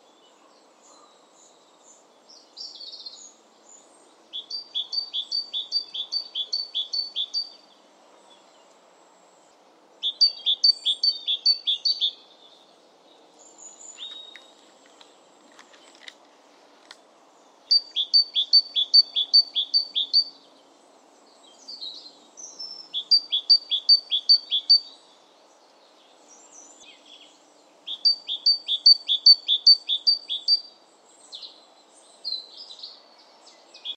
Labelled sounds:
Great Tit (Parus major)
- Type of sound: song